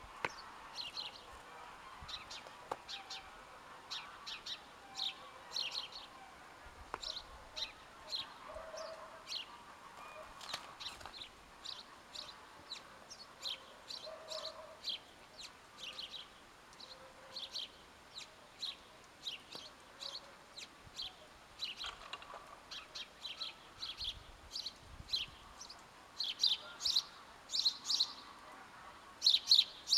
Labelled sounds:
House Sparrow (Passer domesticus)
- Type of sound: song